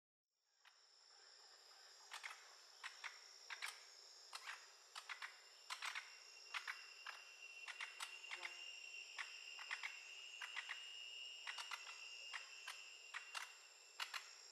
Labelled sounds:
Green Oropendola (Psarocolius viridis)
- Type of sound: call, song
- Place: Montagne de Kaw - Roura, French Guiana
- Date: 2010-07-03 08:32